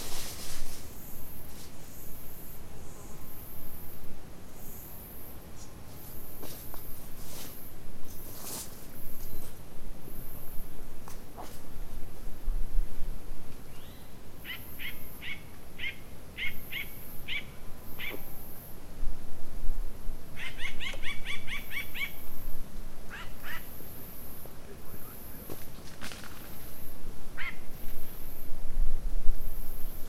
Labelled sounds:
Northern Mountain Cacique (Cacicus leucoramphus)